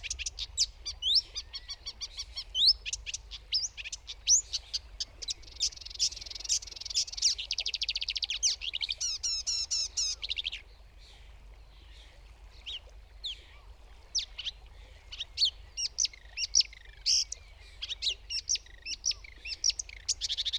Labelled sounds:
Marsh Warbler (Acrocephalus palustris)
- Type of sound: song